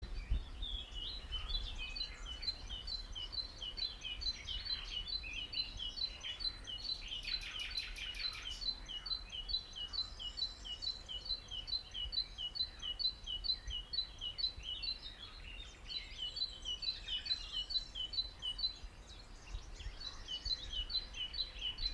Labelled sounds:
Great Tit (Parus major)
- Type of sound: call
- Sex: male
- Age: adult
- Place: Eğirdir, Eğirdir, Isparta, Turkey
- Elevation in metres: 900
- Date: 2021-04-23 09:00
- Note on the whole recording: A breeding male was repeating this monotonous call near his nest